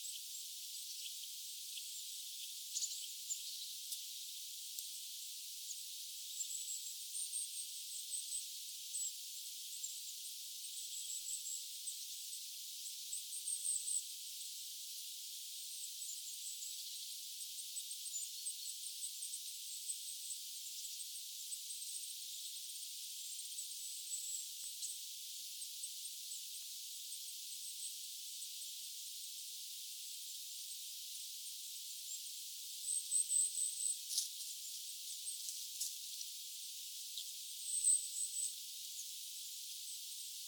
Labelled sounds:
Goldcrest (Regulus regulus)
- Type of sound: call